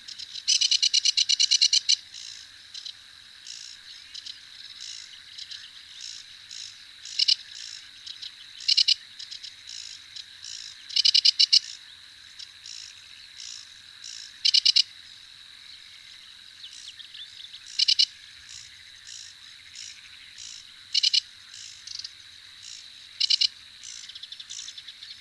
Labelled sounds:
Sedge Warbler (Acrocephalus schoenobaenus)
- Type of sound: song